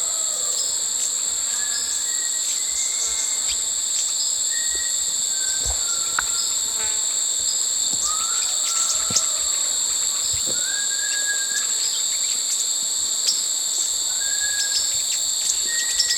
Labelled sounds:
Purple-throated Sunbird (Leptocoma sperata)
- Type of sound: call